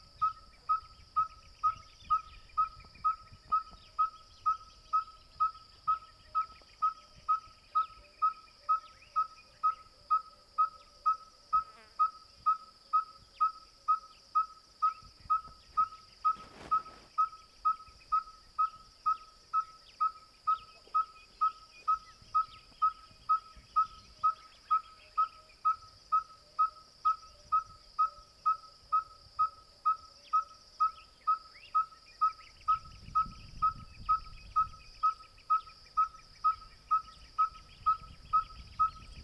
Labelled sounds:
Red-fronted Tinkerbird (Pogoniulus pusillus)
- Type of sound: song
- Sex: male
- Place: Mkhuze, South Africa
- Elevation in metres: 100
- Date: 2017-02-08 06:30
- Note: Recording not edited in any way